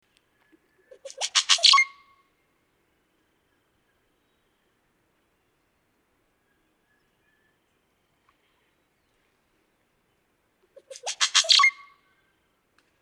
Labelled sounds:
Dusky-green Oropendola (Psarocolius atrovirens)
- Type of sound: song
- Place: Corani Aqueduct Road, Cochabamba, Bolivia
- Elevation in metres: 2600
- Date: 2013-08-20 08:10
- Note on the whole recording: natural vocalization; song from a bird perched at the top of an emergent tree in tall, high-elevation yungas forest